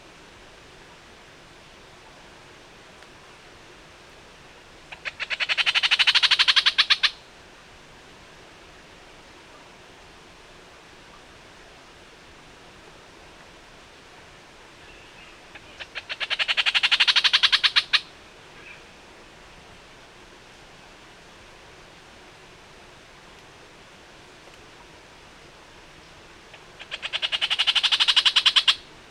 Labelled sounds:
Bolivian Recurvebill (Syndactyla striata)
- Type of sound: song